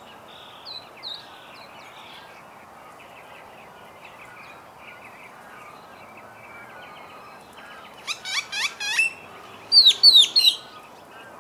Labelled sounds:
Great-tailed Grackle (Quiscalus mexicanus)
- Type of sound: song